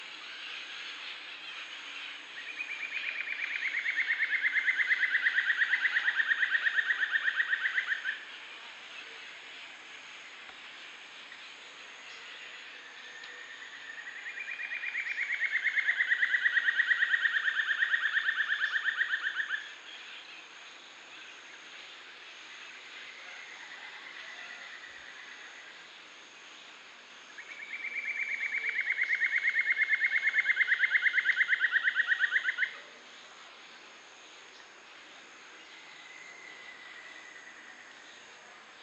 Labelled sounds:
Black-banded Woodcreeper (Dendrocolaptes picumnus)
- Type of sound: song
- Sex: female, male
- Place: Bolpebra, Pando, Bolivia
- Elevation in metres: 240
- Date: 2021-10-08 17:20
- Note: 2 Black-banded Woodcreeper in tall bamboo field